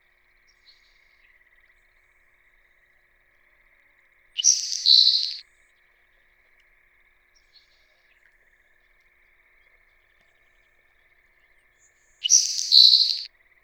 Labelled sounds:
Nelson's Sparrow (Ammospiza nelsoni)
- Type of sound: song